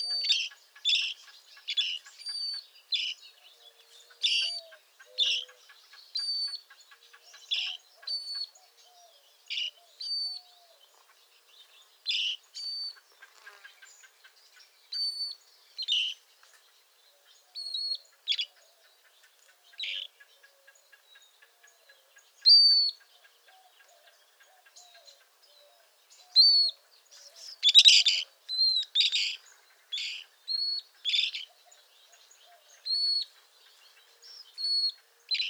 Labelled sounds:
Northern Beardless Tyrannulet (Camptostoma imberbe)